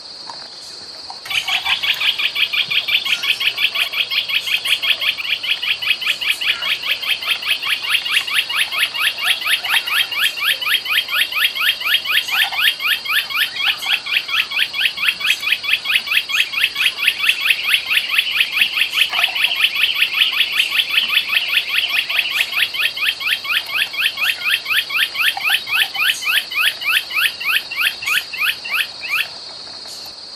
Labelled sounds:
Planalto Woodcreeper (Dendrocolaptes platyrostris)
- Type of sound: song
- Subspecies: intermedius
- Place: Setor Samambaia, mata seca, perto da UFG-Agronomia, Goiânia-Goiás, Brazil
- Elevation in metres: 750
- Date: 2019-06-08 9:07